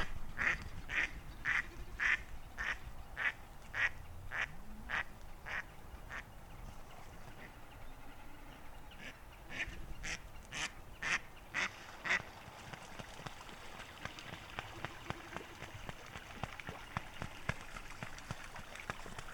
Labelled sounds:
Mallard (Anas platyrhynchos)